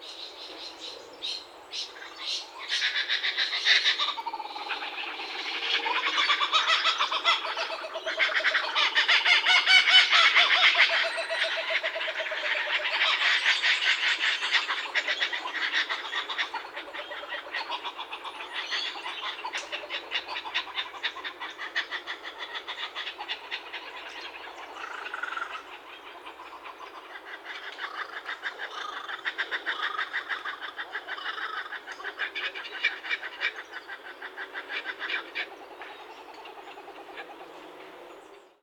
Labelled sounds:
Laughing Kookaburra (Dacelo novaeguineae)